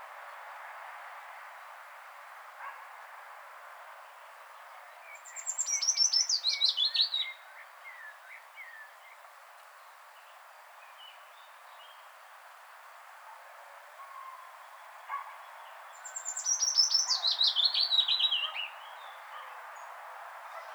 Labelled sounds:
Willow Warbler (Phylloscopus trochilus)
- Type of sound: song